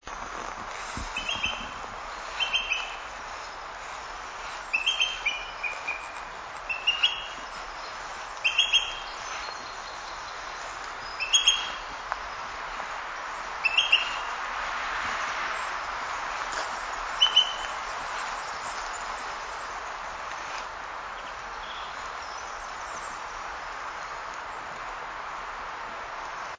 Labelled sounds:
Booted Eagle (Hieraaetus pennatus)
- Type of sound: song
- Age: adult
- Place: Cap Blanc, Bizerte Nord, Gouvernorat de Bizerte, Tunisia
- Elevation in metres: 150
- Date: 2022-04-01 10:25
- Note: Perhaps aerial display calls, or anxiety calls because of my presence. Bird(s) high in the air, tow adults present with a nest nearby (< 1km) but this is just one of the birds